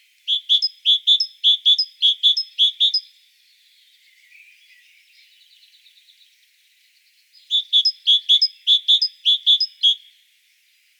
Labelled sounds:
Great Tit (Parus major)
- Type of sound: song
- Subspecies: major
- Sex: male
- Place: Frohnau, Berlin, north-eastern part, Germany
- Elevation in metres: 50
- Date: 2016-04-30 11:30
- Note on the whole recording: 3-syllabic song of a male with last tone higher, recorded from 3-4 m distance